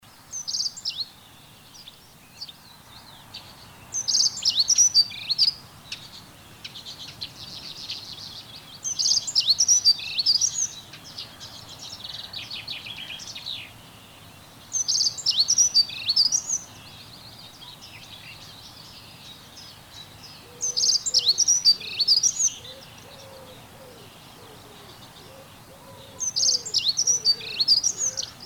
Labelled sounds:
Dunnock (Prunella modularis)
- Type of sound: song
- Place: Blaavand, Denmark
- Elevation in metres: 6
- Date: 2012-05-23 04:30
- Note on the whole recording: From conifer